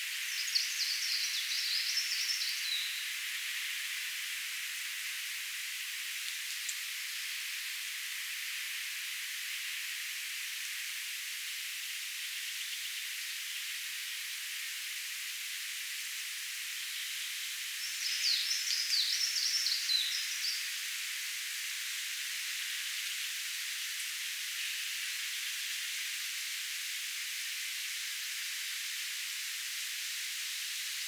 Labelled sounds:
Two-barred Warbler (Phylloscopus plumbeitarsus)
- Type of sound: song
- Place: Baikal Ringing Station, Tankhoy, Irkutsk, Russian Federation
- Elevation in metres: 440
- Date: 2018-06-08 09:27